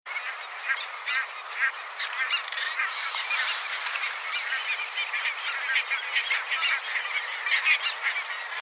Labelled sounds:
Red-breasted Goose (Branta ruficollis)
- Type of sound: call
- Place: island Schiermonnikoog, Netherlands
- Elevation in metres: 1
- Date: 2012-03-12
- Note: Male of a family party, just before the family group flew off